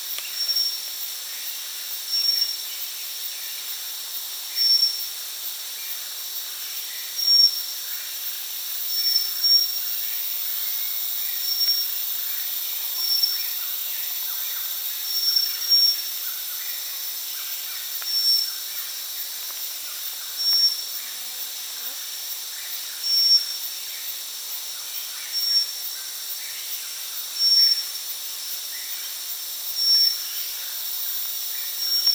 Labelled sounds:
White-crowned Forktail (Enicurus leschenaulti)
- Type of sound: call